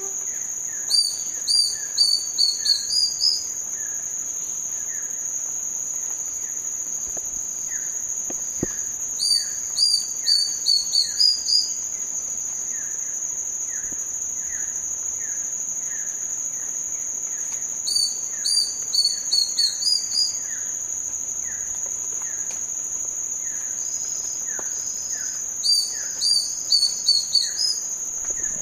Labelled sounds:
Esmeraldas Antbird (Sipia nigricauda)
- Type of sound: song